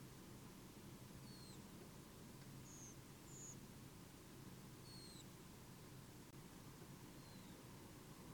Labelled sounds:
Redwing (Turdus iliacus)
- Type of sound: aberrant, nocturnal flight call
- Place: Besançon, Doubs, Bourgogne-Franche-Comté, France
- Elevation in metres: 300
- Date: 2022-03-30 23:30
- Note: Enregistré au cours d'une nuit avec beaucoup de migrateur, notamment 250 grives mauvis (Turdus iliacus). Les cris à 0:01 , 0:05 et 0:07 sont inconnus. Les autres appartiennent à la mauvis. Des avis vont vers le tarins des aulnes (Spinus spinus) mais j'ai un doute avec le sonagramme et à l'oreille. Merci pour votre aide